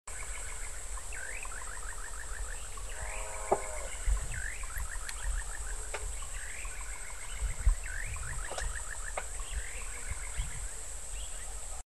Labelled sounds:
Little Nightjar (Setopagis parvula)
- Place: Fortín Boquerón, Dpto Presidente Hayes, Paraguay
- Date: 2007-10-13